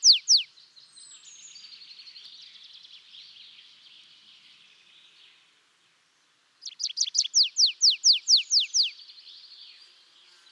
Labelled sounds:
Tree Pipit (Anthus trivialis)
- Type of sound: song